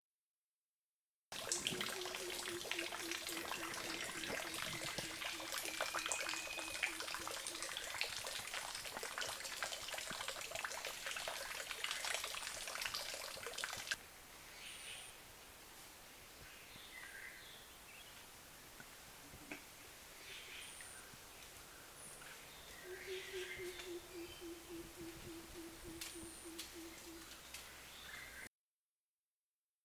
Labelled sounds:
Greater Coucal (Centropus sinensis)
- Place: eBird hotspot Wat Tham Prathun (Tham Prathun Temple), Chonburi, Thailand
- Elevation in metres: 170
- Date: 2022-06-01 10:30